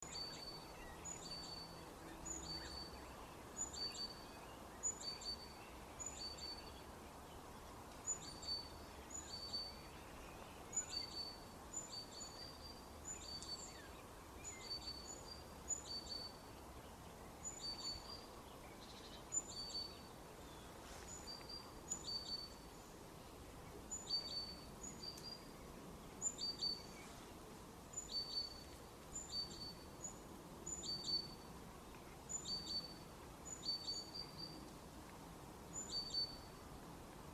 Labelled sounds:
Great Tit (Parus major)
- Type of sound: song
- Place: Heiligenberg (Heidelberg), Karlsruhe, Baden-Württemberg, Germany
- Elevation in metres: 440
- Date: 2019-02-18 11:04
- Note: Various